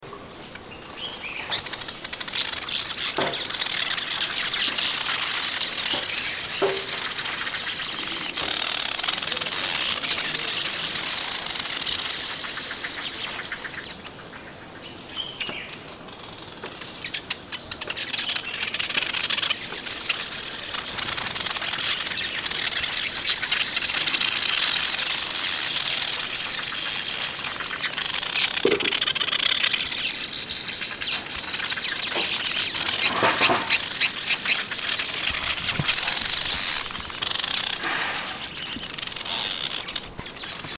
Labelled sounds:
Golden-backed Weaver (Ploceus jacksoni)
- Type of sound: call
- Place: PDs Patch, W of Arusha, Arusha Region, Tanzania
- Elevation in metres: 1400
- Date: 2017-11-07 08:48